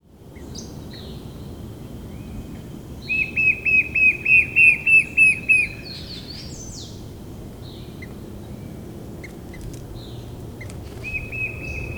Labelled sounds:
White-shouldered Fire-eye (Pyriglena leucoptera)
- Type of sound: song
- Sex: female, male
- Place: Floresta Estadual Edmundo Navarro de Andrade (FEENA), Rio Claro, São Paulo, Brazil
- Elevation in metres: 650
- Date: 2019-07-02 07:41